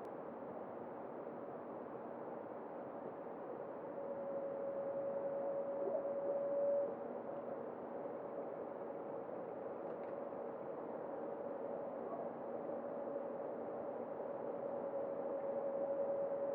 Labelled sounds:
Buff-spotted Flufftail (Sarothrura elegans)
- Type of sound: call